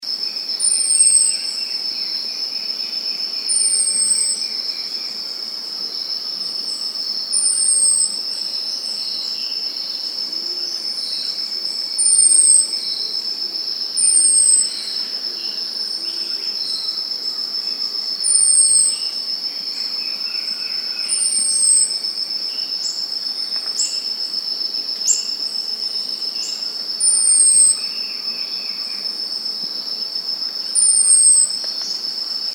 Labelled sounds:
Rufous-throated Sapphire (Hylocharis sapphirina)
- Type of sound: song
- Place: Estação Veracruz, Porto Seguro, BA, Brazil
- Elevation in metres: 80
- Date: 2007-09-25 05:50
- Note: Male on a song perch